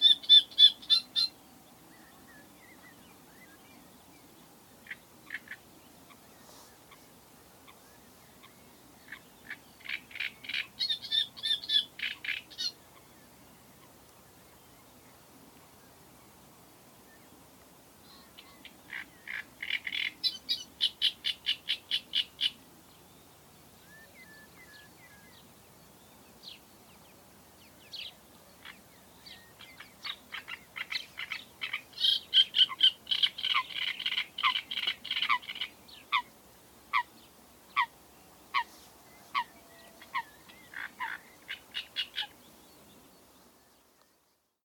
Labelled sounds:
Great Reed Warbler (Acrocephalus arundinaceus)
- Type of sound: song